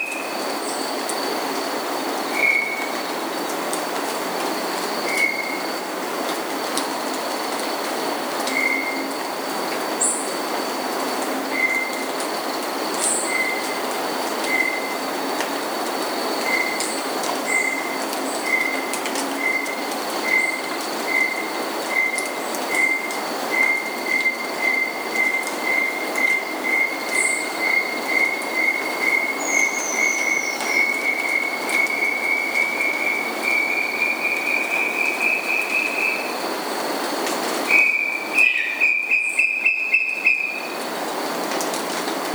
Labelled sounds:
Brown Tinamou (Crypturellus obsoletus)
- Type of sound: song